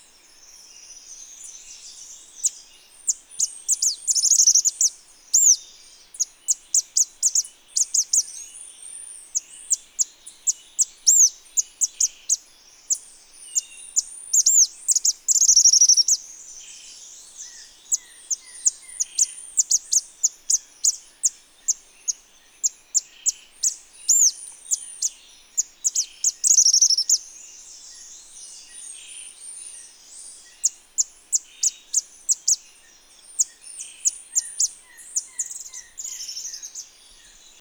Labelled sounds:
Variegated Bristle Tyrant (Pogonotriccus poecilotis)
- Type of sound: dawn song